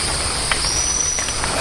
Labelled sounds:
Bornean Whistling Thrush (Myophonus borneensis)
- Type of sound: song
- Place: Silau Silau trail, Mount Kinabalu, Sabah, Borneo, Malaysia
- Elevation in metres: 1600
- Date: 2012-11-12 13:07